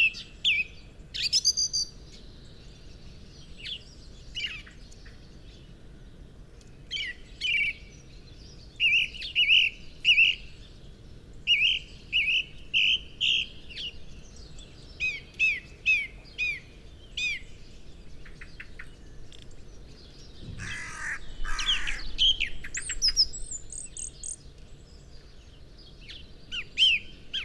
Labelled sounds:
Song Thrush (Turdus philomelos)
- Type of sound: song